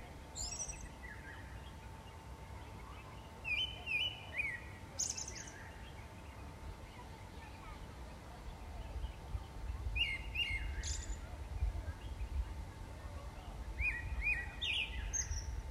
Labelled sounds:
Black-breasted Thrush (Turdus dissimilis)